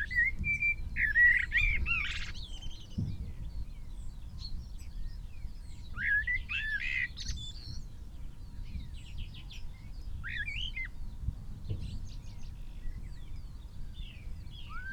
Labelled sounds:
Common Blackbird (Turdus merula)
- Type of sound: song